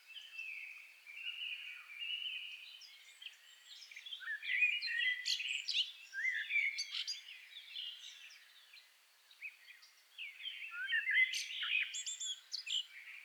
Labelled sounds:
Common Blackbird (Turdus merula)
- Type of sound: song